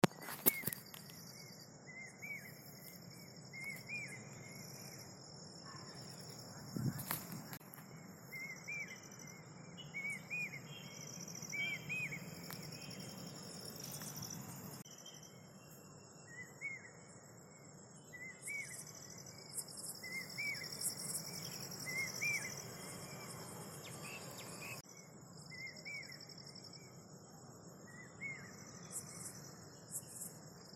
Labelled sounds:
Common Hawk-Cuckoo (Hierococcyx varius)
- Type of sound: call
- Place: Avinashi Taluk (near Tiruppur), Tiruppur, Tamil Nadu, India
- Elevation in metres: 320
- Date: 2017-11-09 18:00